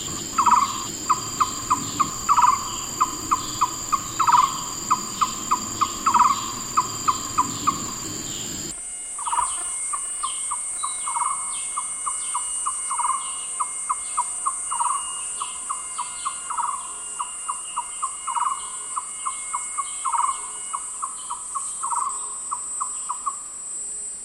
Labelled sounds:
Yellow-crowned Barbet (Psilopogon henricii)
- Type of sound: song
- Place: Panti Bird Sanctuary, Johor, Malaysia
- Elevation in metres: 30
- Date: 2014-07-19 17:30
- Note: Filtered for insect noise in the second half of the recording